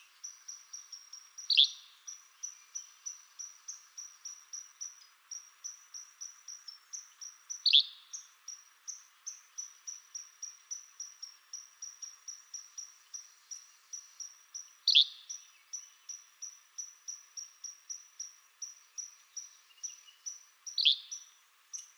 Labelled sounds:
Yellow-bellied Flycatcher (Empidonax flaviventris)
- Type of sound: song